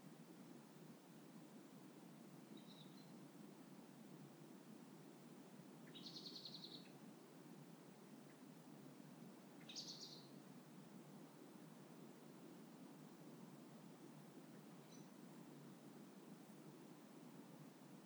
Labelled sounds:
Common Blackbird (Turdus merula)
- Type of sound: call
- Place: Bobingen / Schwettinger -in Bayern, Germany
- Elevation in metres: 516
- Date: 2020-11-01